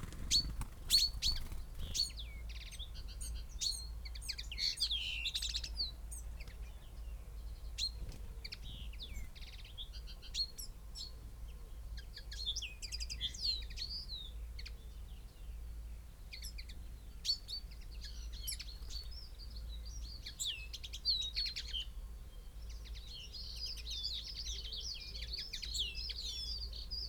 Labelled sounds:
Common Linnet (Linaria cannabina)
- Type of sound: song